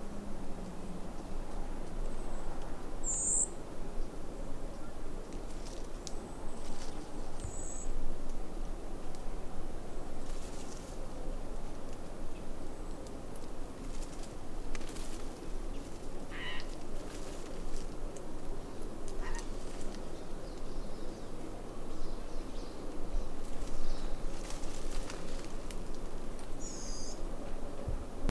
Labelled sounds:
Spotted Towhee (Pipilo maculatus)
- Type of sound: call